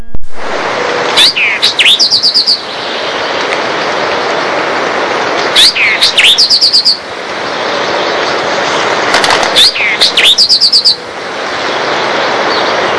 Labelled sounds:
San Andres Vireo (Vireo caribaeus)
- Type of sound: song
- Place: Colombia San Andres Island, Colombia
- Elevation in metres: 0
- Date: 2004-07-12